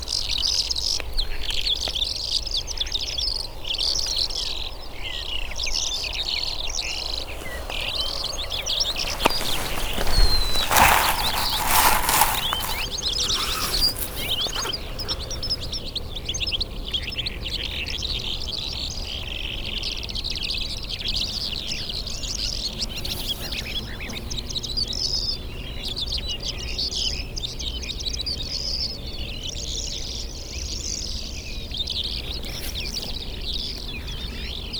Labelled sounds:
Calandra Lark (Melanocorypha calandra)
- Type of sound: song